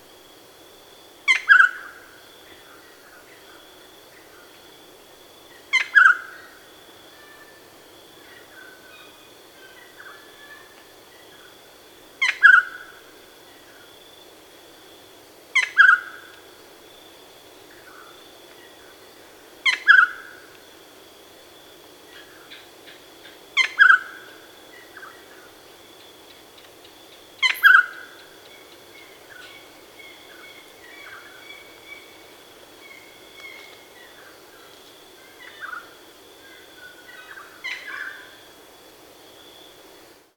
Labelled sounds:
Noisy Friarbird (Philemon corniculatus)
- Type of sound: call